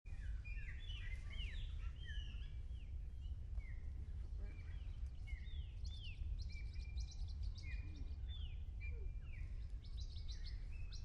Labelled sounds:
Chopi Blackbird (Gnorimopsar chopi)
- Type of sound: song
- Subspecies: megistus
- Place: Lomas de Arena, Santa Cruz, Bolivia
- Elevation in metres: 420
- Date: 2016-09-05 09:00